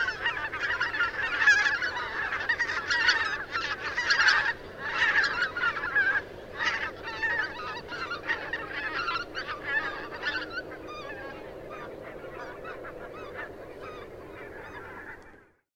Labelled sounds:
Greater White-fronted Goose (Anser albifrons)